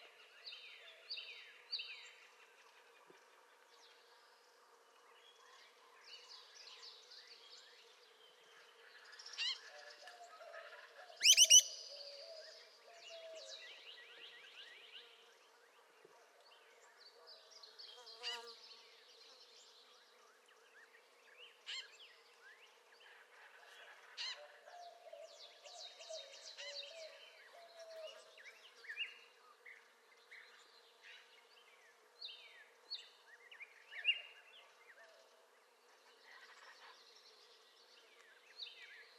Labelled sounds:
Nutting's Flycatcher (Myiarchus nuttingi)
- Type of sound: call